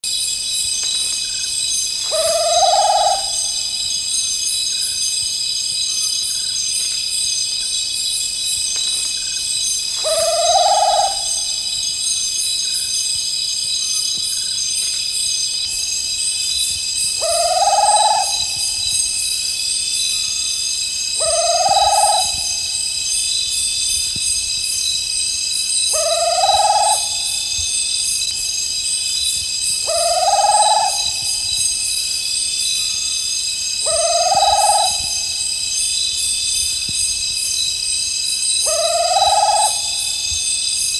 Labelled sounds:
Large Frogmouth (Batrachostomus auritus)
- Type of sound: song
- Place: Jelebu District (near Simpang Pertang), Negeri Sembilan, Malaysia
- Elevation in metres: 130
- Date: 1986-02-07 01:30